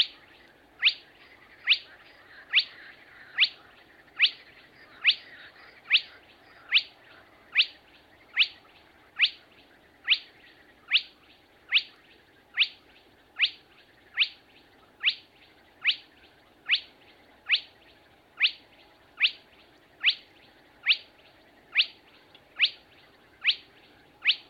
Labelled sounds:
Spotted Crake (Porzana porzana)